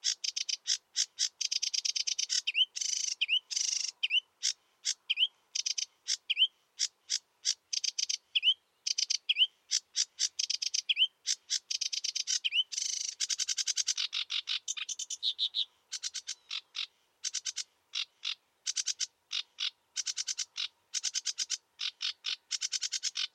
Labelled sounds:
Sedge Warbler (Acrocephalus schoenobaenus)
- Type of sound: song